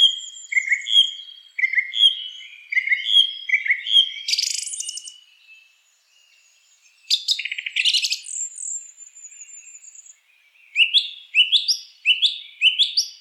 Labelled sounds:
Song Thrush (Turdus philomelos)
- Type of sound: song